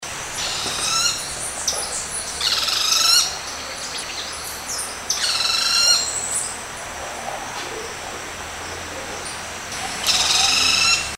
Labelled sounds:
Boat-billed Flycatcher (Megarynchus pitangua)
- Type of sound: song
- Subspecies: mexicanus
- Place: El Pelicano Lodge, Perez Zeledon, Costa Rica
- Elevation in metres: 1200
- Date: 2012-07-07